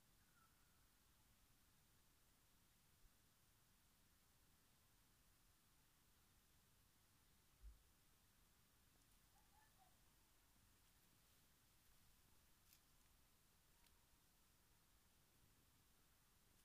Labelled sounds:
Eurasian Scops Owl (Otus scops)
- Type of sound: call